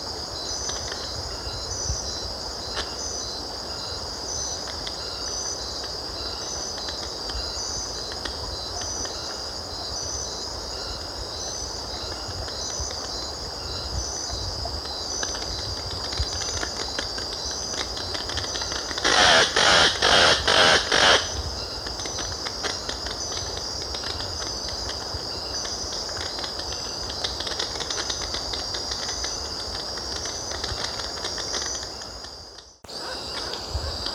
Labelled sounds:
Oilbird (Steatornis caripensis)
- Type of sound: calls